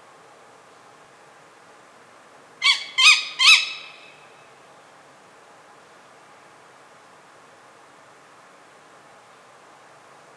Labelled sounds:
Tawny Owl (Strix aluco)